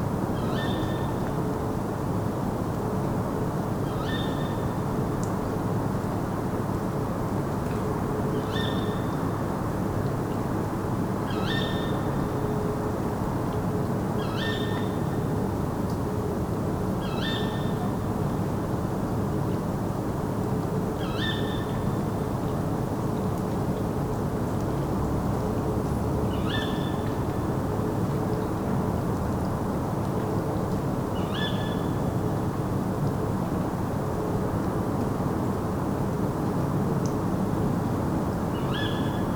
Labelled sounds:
Tawny Owl (Strix aluco)
- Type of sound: flight call